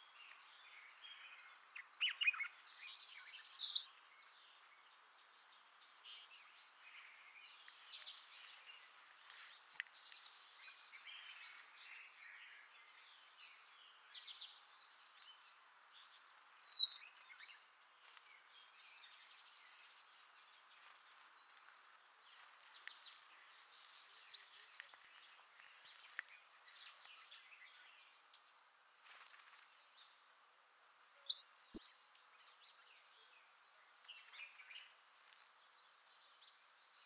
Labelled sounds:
African Citril (Crithagra citrinelloides)
- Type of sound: song